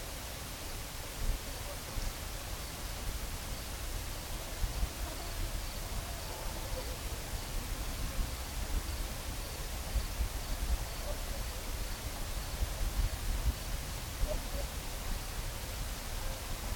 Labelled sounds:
Common Quail (Coturnix coturnix)